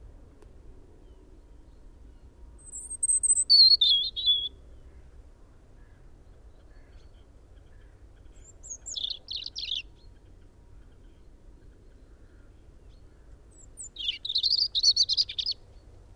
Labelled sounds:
European Robin (Erithacus rubecula)
- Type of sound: song
- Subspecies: melophilus
- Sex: male
- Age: adult
- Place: Ryedale District (near West Lutton), North Yorkshire, England, United Kingdom
- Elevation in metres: 90
- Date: 2020-10-12 08:00